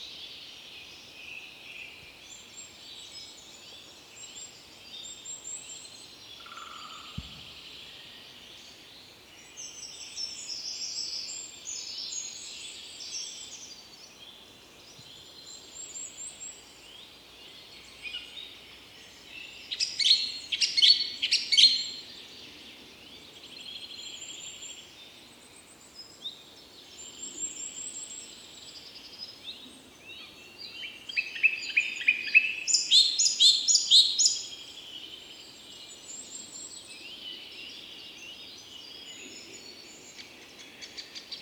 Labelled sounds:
Song Thrush (Turdus philomelos)
- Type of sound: song